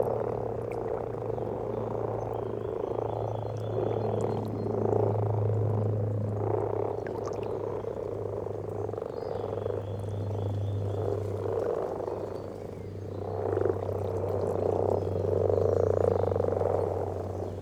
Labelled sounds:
Common Frog (Rana temporaria)
- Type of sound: advertisement call